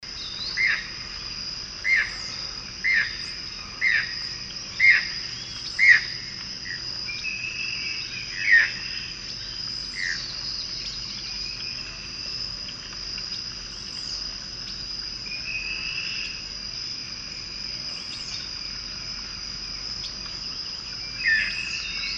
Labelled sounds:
Channel-billed Toucan (Ramphastos vitellinus)
- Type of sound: call
- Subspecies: vitellinus
- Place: new Chinese connect rd JFK highway/Martin Luthere Kingweg, S Para, Suriname
- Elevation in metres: 10
- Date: 2019-08-05 06:55